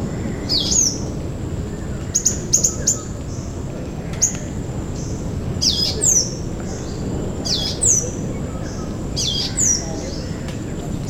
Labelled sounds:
Copper-throated Sunbird (Leptocoma calcostetha)
- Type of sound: song